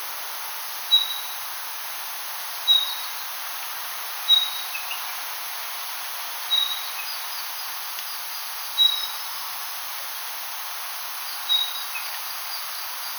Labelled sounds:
Spotted Pardalote (Pardalotus punctatus)
- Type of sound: song
- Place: Peter Murrell Reserve, Huntingfield, Kingborough Council, Tasmania, Australia
- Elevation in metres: 40
- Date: 2022-11-11 11:42
- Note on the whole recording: Edited in Izotope RX 7 : High Pass filter 250Hrz 12db. Normalization -3db. Bird/s foraging high up in the canopy. Dominant vegetation in this reserve is black peppermint ( Eucalyptus amygdalina ) with smaller areas comprising of buttongrass , grassland, opene heath , sedgeland and a small wetland